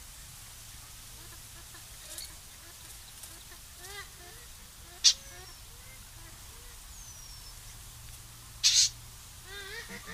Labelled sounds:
African Reed Warbler (Acrocephalus baeticatus)